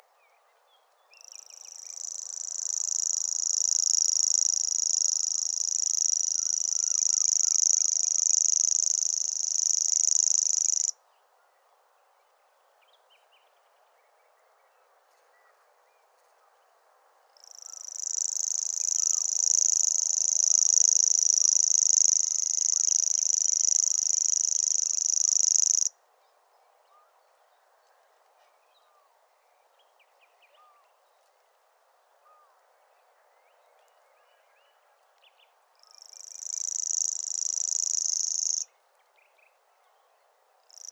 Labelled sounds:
Common Grasshopper Warbler (Locustella naevia)
- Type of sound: song
- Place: Dune blanche (near Merville-Franceville-Plage), Calvados, Normandy, France
- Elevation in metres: 0
- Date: 2024-04-29 19:52